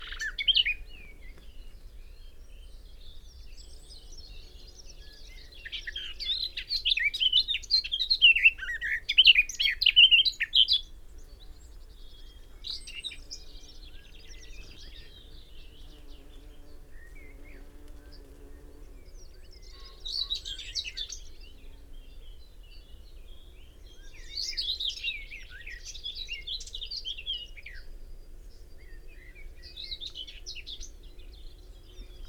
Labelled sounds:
Garden Warbler (Sylvia borin)
- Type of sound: song
- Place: Ryedale District (near West Lutton), North Yorkshire, England, United Kingdom
- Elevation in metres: 90
- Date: 2018-05-12 06:32